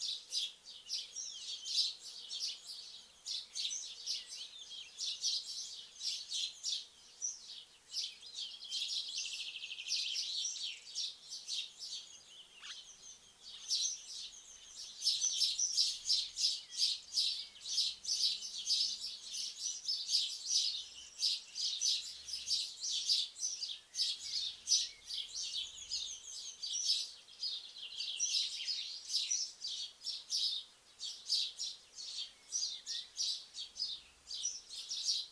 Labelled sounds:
House Sparrow (Passer domesticus)